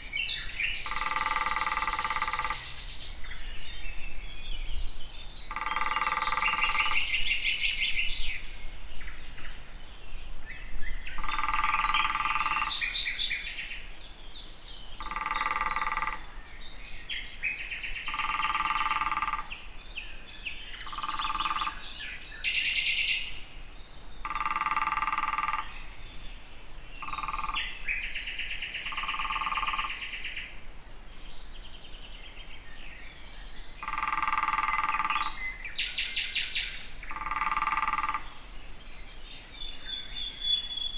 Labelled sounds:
Lesser Spotted Woodpecker (Dryobates minor)
- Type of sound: drumming